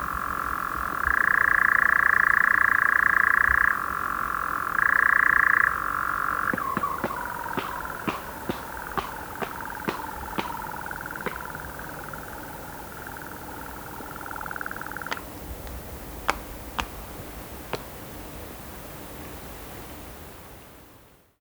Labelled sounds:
European Nightjar (Caprimulgus europaeus)